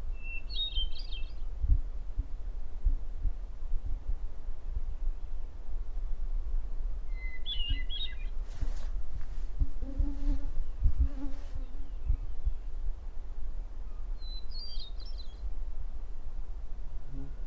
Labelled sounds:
Hermit Thrush (Catharus guttatus)
- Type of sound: song